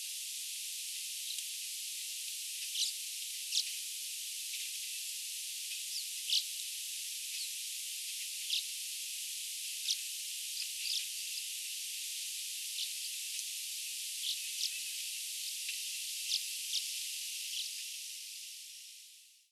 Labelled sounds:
Blue-and-white Swallow (Pygochelidon cyanoleuca)
- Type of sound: flight call